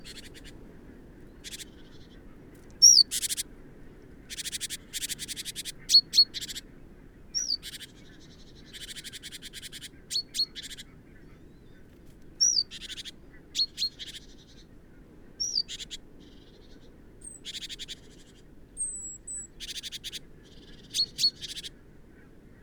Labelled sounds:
Great Tit (Parus major)
- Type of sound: call
- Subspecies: newtoni
- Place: Ruthwell, Dumfries and Galloway, Scotland, United Kingdom
- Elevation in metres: 10
- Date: 2022-02-03 09:17